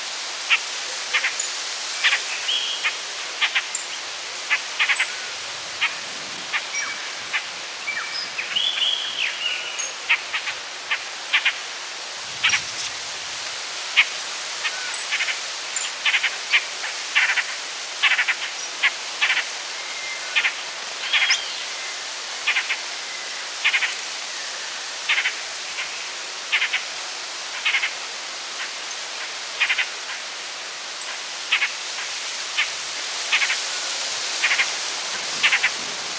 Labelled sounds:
Chopi Blackbird (Gnorimopsar chopi)